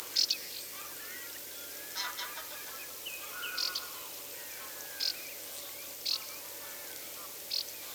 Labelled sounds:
Common House Martin (Delichon urbicum)
- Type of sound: flight call, nocturnal flight call
- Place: Nordfriesland (near Vollerwiek), Schleswig-Holstein, Germany
- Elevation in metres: 0
- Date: 2023-08-21 21:00
- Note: flight call at dusk